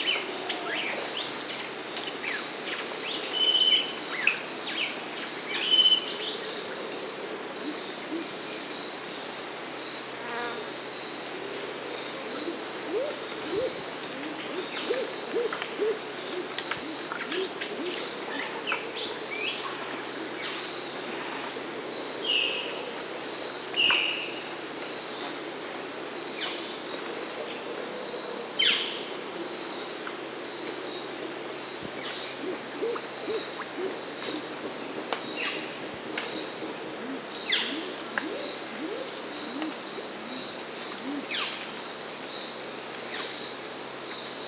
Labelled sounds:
Capped Heron (Pilherodius pileatus)